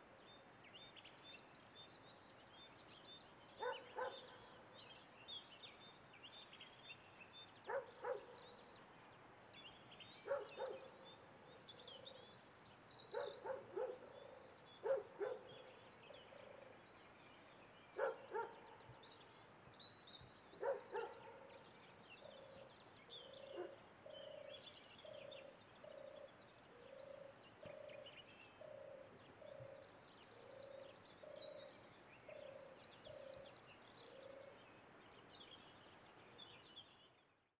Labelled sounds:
European Turtle Dove (Streptopelia turtur)
- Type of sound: song